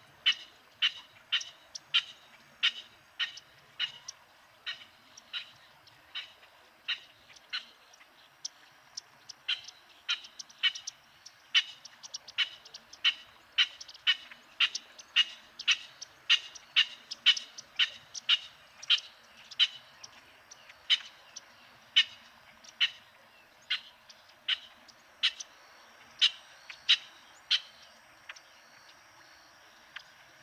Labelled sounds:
King Rail (Rallus elegans)
- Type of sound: call